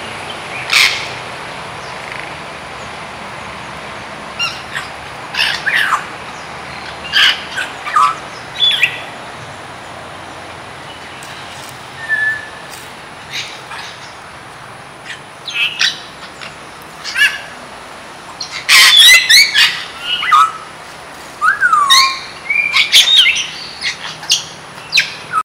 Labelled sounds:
Grey Parrot (Psittacus erithacus)